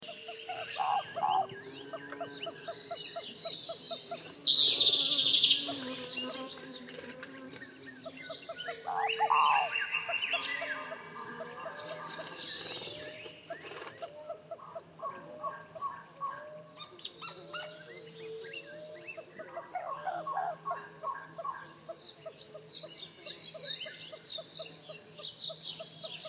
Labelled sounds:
Inca Dove (Columbina inca)
- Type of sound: excited growl song, song
- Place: Minas Nuevas, Álamos, Sonora, Mexico
- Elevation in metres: 400
- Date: 2019-07-22 06:30
- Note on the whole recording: 3-5 m up in hecho cacti and small trees; Arroyo Aguamarina